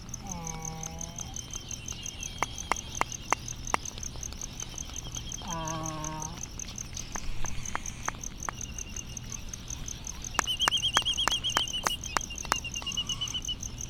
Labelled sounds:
Laysan Albatross (Phoebastria immutabilis)